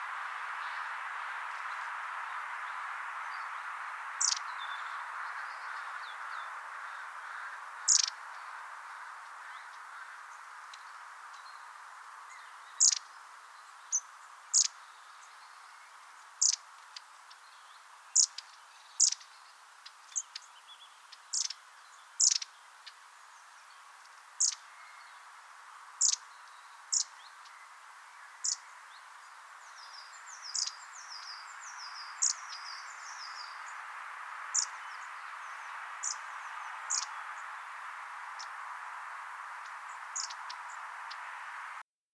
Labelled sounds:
Long-tailed Tit (Aegithalos caudatus)
- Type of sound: call
- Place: Ambazac, Haute-Vienne, Nouvelle-Aquitaine, France
- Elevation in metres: 360
- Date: 2021-04-13 20:00